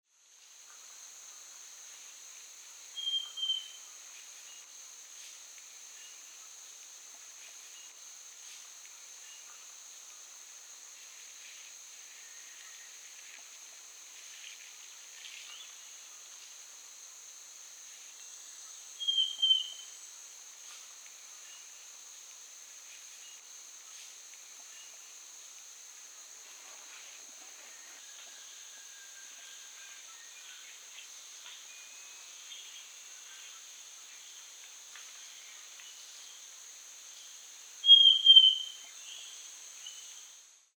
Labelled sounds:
Green Hylia (Hylia prasina)
- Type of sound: song
- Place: Kirimia, Semuliki National Park, Bundibugyo, Western Region, Uganda
- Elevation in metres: 700
- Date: 2015-03-07 08:50